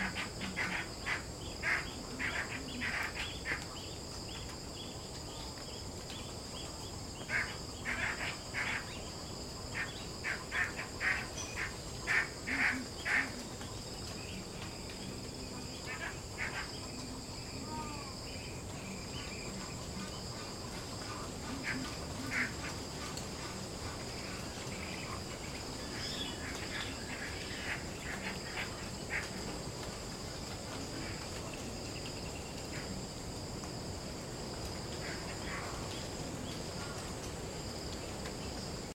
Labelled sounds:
Terrestrial Brownbul (Phyllastrephus terrestris)
- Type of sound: call